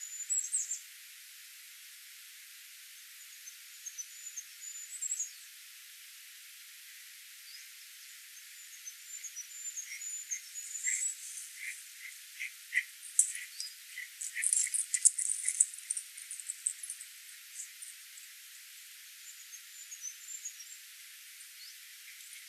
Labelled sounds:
Goldcrest (Regulus regulus)
- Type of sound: song